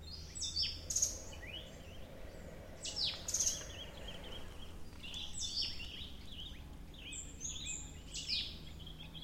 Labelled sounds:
Buff-banded Thicketbird (Cincloramphus bivittatus)
- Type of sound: call
- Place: oelnasi Timor, Indonesia
- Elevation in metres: 500
- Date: 2015-09-25 09:00